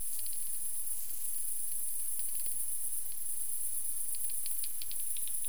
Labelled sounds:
Brown Long-eared Bat (Plecotus auritus)
- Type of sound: social call
- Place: Arrondissement Sint-Niklaas (near Stekene), East Flanders, Flanders, Belgium
- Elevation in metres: 20
- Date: 2023-07-16 23:14
- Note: Social calls and echolocation